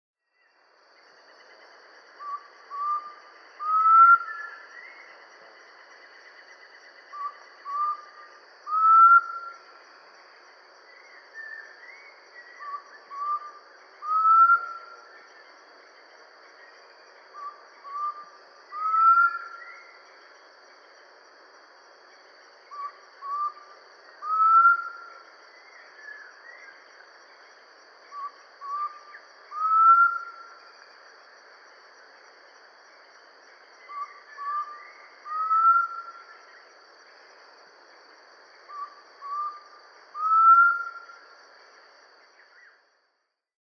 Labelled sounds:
Black Cuckoo (Cuculus clamosus)
- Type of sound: song
- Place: Mutinondo Wilderness area, Northern Province, Zambia
- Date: 2017-12-13 16:00